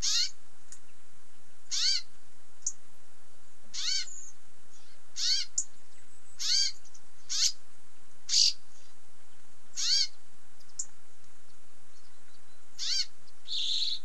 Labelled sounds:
Brambling (Fringilla montifringilla)
- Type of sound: call